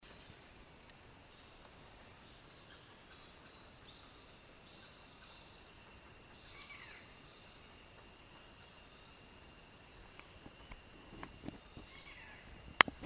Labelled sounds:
Squirrel Cuckoo (Piaya cayana)
- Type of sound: song
- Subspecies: thermophila
- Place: Parque Nacional La Muralla, Olancho, Honduras
- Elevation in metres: 900
- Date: 2015-12-21 07:00